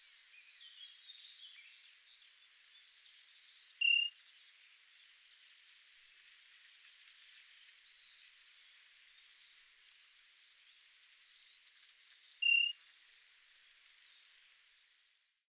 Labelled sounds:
Ortolan Bunting (Emberiza hortulana)
- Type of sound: song